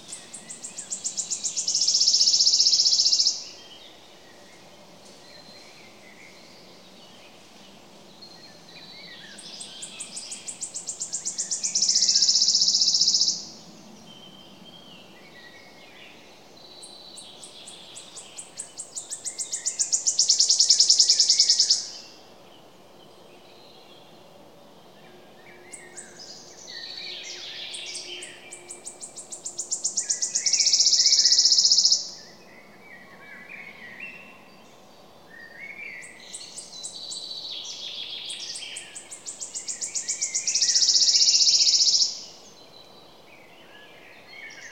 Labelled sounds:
Wood Warbler (Phylloscopus sibilatrix)
- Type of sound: song